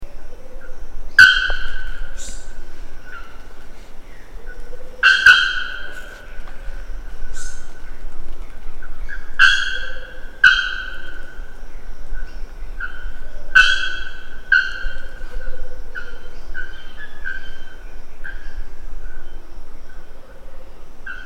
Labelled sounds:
Bare-throated Bellbird (Procnias nudicollis)
- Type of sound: song
- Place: Green Trail, Reserva Ecológica de Guapiaçu, RJ, Brazil
- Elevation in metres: 170
- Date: 2014-09-14 06:21
- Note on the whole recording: Extended cut of lekking males, from high atop canopy trees in advanced secondary forest. Birds between 75-100m from microphone, yet astonishingly loud